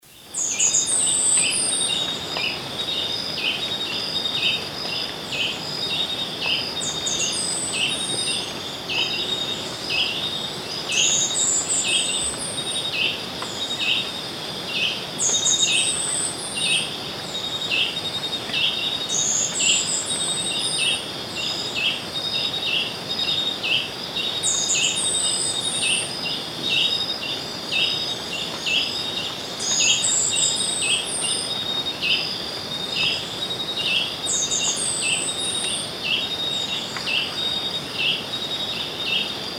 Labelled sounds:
Orange-billed Sparrow (Arremon aurantiirostris)
- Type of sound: song
- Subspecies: spectabilis
- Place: Zamora-Chinchipe: 'Cabañas Yankuam' 2 km S Las Orchideas, Nangaritza Valley, Ecuador
- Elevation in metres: 890
- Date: 2007-04-01 05:58